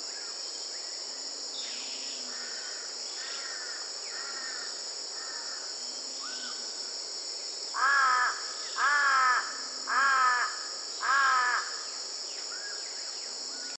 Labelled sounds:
Large-billed Crow (Corvus macrorhynchos)
- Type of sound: call